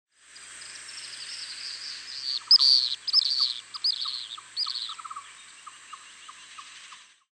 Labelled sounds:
Silver-rumped Spinetail (Rhaphidura leucopygialis)
- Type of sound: call
- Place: Deremakot forest reserve, Sabah, Borneo, Malaysia
- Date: 2017-02-08 15:30